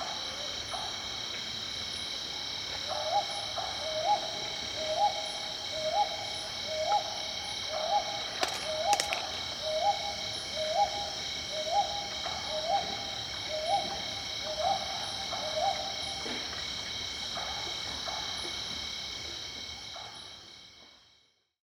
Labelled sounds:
Brown Hawk-Owl (Ninox scutulata)
- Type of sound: song